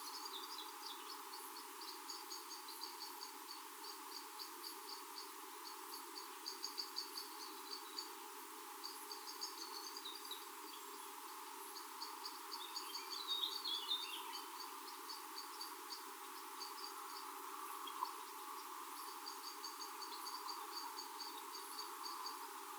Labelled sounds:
Common Blackbird (Turdus merula)